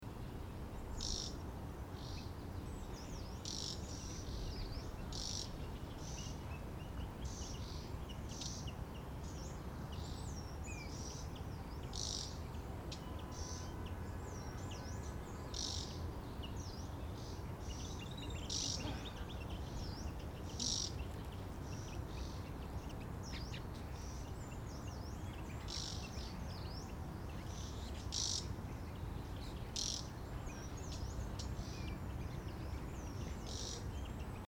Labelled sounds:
Taiga Flycatcher (Ficedula albicilla)
- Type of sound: alarm call, call
- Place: Beijing, Yuanmingyuan Park, China
- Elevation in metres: 50
- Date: 2022-05-09 08:30